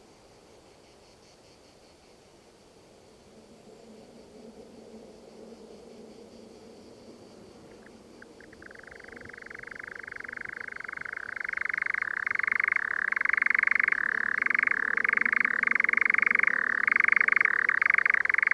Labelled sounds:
European Nightjar (Caprimulgus europaeus)